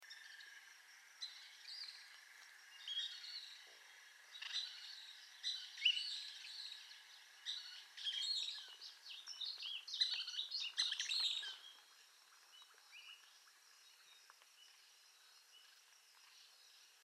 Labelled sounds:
Thick-billed Kingbird (Tyrannus crassirostris)
- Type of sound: dawn song, dawn song in flight
- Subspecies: pompalis
- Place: Minas Nuevas, Álamos, Sonora, Mexico
- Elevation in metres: 400
- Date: 2019-07-22 04:50